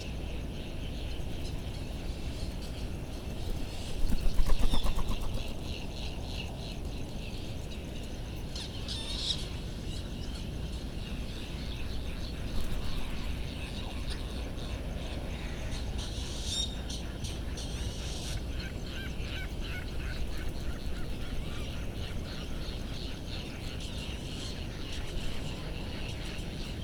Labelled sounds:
Bonin Petrel (Pterodroma hypoleuca)